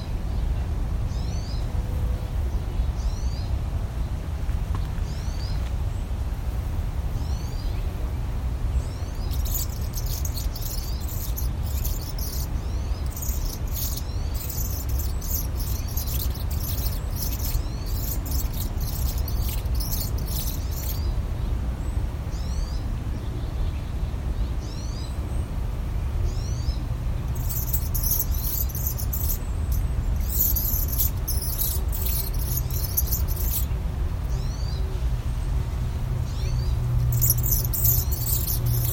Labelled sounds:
Anna's Hummingbird (Calypte anna)
- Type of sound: song